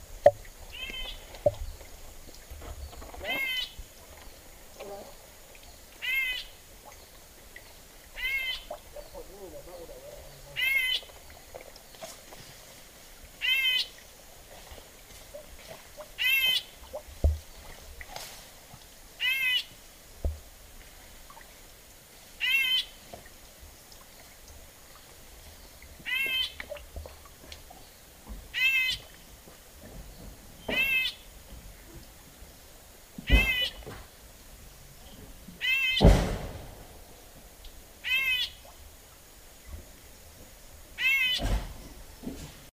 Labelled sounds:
Grey-eyed Bulbul (Iole propinqua)
- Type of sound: call